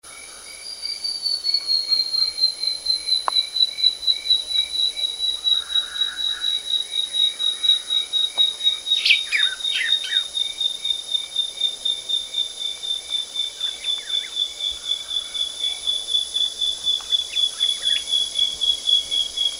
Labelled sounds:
Olive-green Camaroptera (Camaroptera chloronota)
- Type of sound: song
- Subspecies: chloronota
- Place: N16 between Ekondo Titi and Mundemba, Cameroon
- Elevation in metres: 100
- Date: 2012-03-28